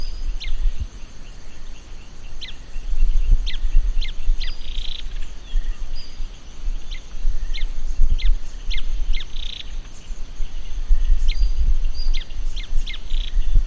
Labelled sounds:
Grauer's Swamp Warbler (Bradypterus graueri)
- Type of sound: call, song
- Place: Nyungwe NP, Rwanda
- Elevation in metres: 2000
- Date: 2014-09-03 09:30
- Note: Common in Kaminrazovu Marsh